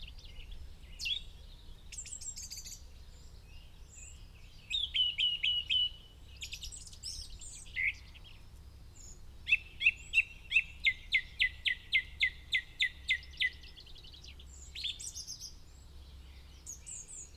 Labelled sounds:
Song Thrush (Turdus philomelos)
- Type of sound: song